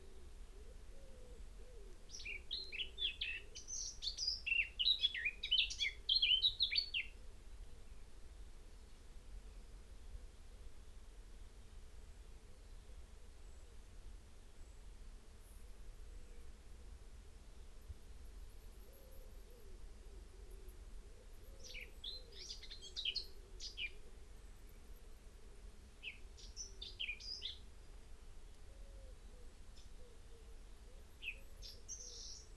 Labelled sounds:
Eurasian Blackcap (Sylvia atricapilla)
- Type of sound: song